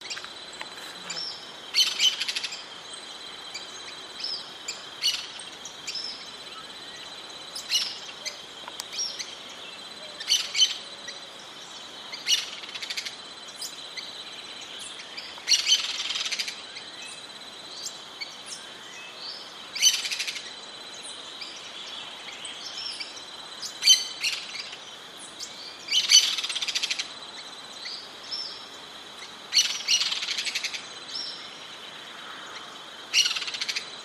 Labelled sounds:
Yellow-chevroned Parakeet (Brotogeris chiriri)
- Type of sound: call
- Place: Carmópolis de Minas, Minas Gerais, Brazil
- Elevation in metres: 900
- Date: 2013-04-28 16:30